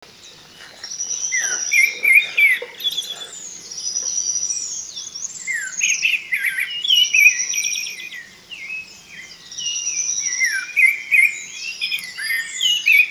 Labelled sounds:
Rufous-bellied Thrush (Turdus rufiventris)
- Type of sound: song
- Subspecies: rufiventris
- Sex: male
- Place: Pelotas, Pelotas, Rio Grande do Sul, Brazil
- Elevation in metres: 0
- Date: 2015-11-12 06:00